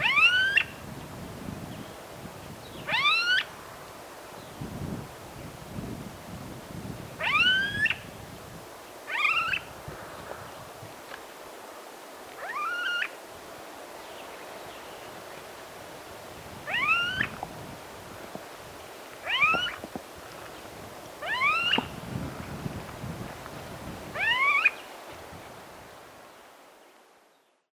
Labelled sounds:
Smooth-billed Ani (Crotophaga ani)
- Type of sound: call